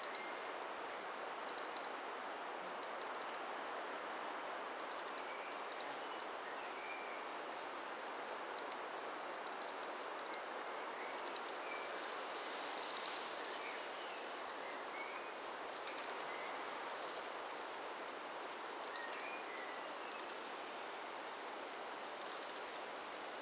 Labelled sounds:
European Robin (Erithacus rubecula)
- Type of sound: alarm call